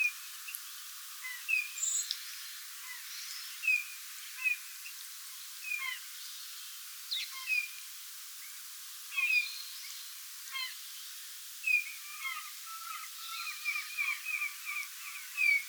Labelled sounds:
Eurasian Bullfinch (Pyrrhula pyrrhula)
- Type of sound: call